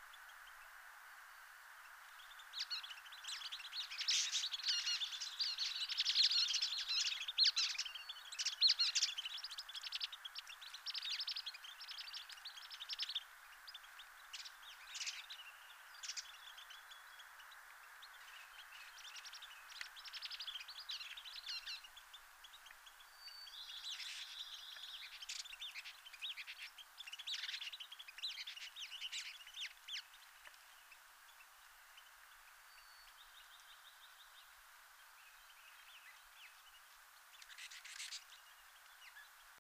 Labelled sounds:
Brown-headed Nuthatch (Sitta pusilla)
- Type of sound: call